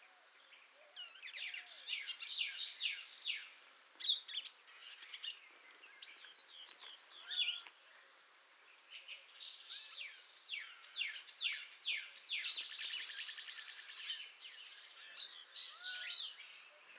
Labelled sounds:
Cassin's Vireo (Vireo cassinii)
- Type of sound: song